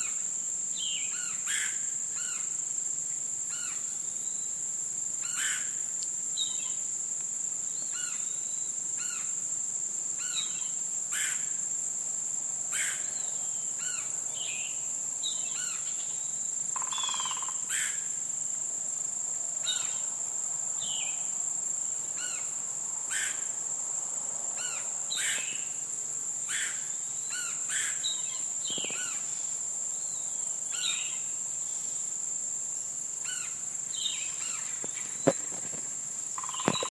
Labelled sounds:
Red-headed Woodpecker (Melanerpes erythrocephalus)